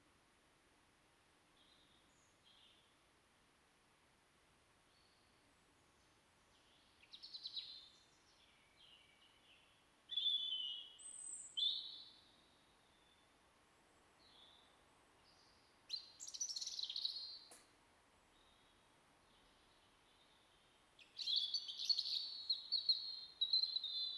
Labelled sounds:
European Robin (Erithacus rubecula)
- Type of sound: song
- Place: Bath, Bath and North East Somerset, England, United Kingdom
- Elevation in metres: 40
- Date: 2021-02-01 04:36
- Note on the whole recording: A Robin singing a gentle winter song in the dark with another in the background. Includes mimicry of Blackcap at 2:47 and possibly of a Great Tit at 4:50 This is the same location as XC628693 recorded a day before and is probably the same bird. Another recording follows (XC628695). Recorded with an Olympus LS-12 left running overnight. Lightly edited below 2000 Hz to reduce distant road sounds